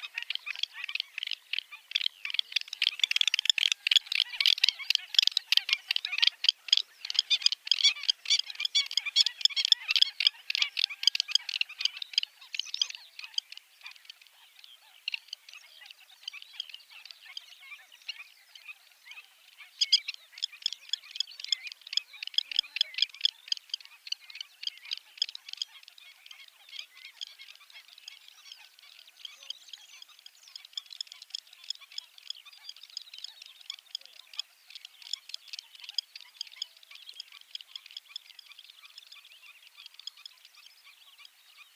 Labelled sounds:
Black-winged Pratincole (Glareola nordmanni)
- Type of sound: call
- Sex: male
- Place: Zhumay lake, Aqmola province, Kazakhstan
- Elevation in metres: 320
- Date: 2013-05-15 07:30
- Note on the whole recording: calls of two males fighting for female